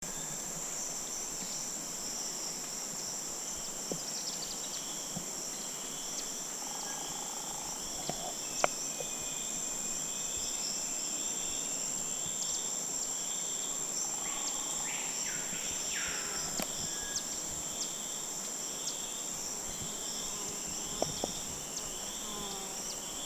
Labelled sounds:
Short-tailed Swift (Chaetura brachyura)
- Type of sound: flight call
- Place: Cujubim, Rondônia, Brazil
- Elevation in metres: 110
- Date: 2014-11-11 07:00